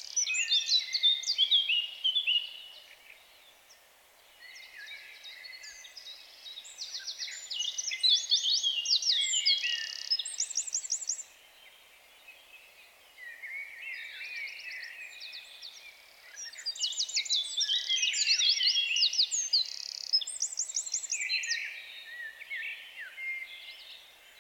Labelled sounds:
Eurasian Wren (Troglodytes troglodytes)
- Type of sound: song